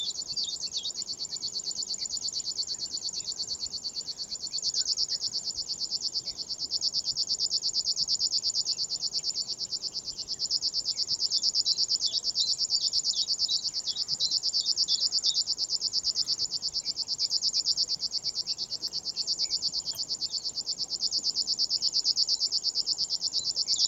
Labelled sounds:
River Warbler (Locustella fluviatilis)
- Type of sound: song
- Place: Gosen-Neu Zittau, Berlin, Germany
- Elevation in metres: 30
- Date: 2018-05-20 07:40